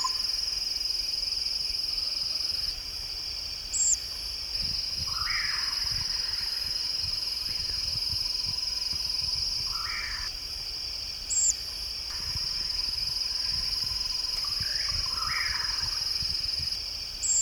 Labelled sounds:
Buff-fronted Owl (Aegolius harrisii)
- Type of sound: alarm call